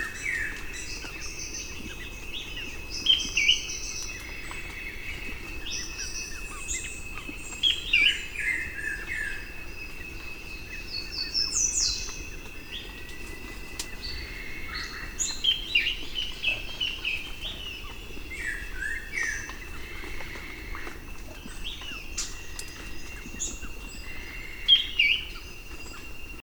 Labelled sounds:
Ferruginous Antbird (Drymophila ferruginea)
- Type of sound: song